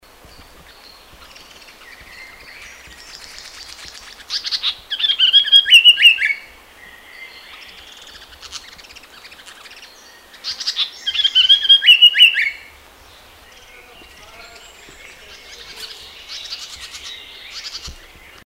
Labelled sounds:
Malagasy Paradise Flycatcher (Terpsiphone mutata)
- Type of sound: song
- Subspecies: mutata
- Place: Mantadia National Park, Moramanga, Toamasina, Madagascar
- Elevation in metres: 950
- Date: 2013-11-17 10:30